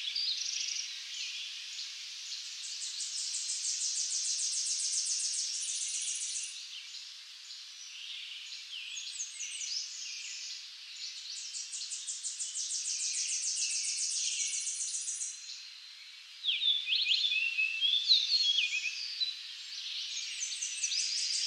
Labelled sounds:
Red Fox Sparrow (Passerella iliaca)
- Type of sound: song